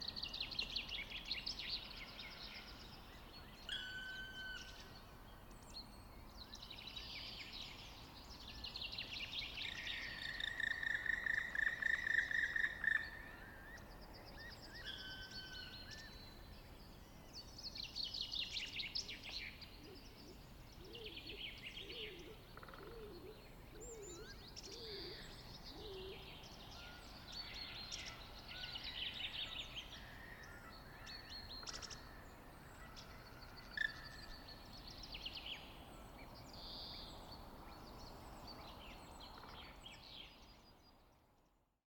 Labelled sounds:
Black Woodpecker (Dryocopus martius)
- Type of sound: call, duet
- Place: Sandemar, Sweden
- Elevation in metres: 10
- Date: 2024-03-24 08:00